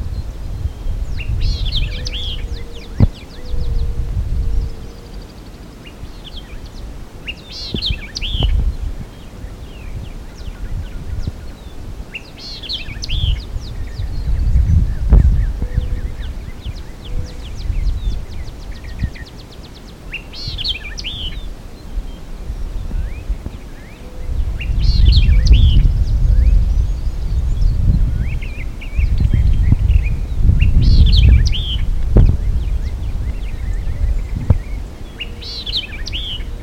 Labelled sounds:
White-eyed Vireo (Vireo griseus)
- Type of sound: song